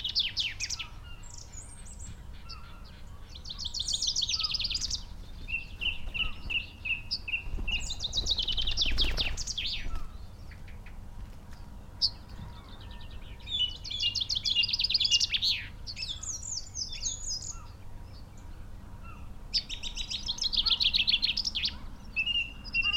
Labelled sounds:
Common Chaffinch (Fringilla coelebs)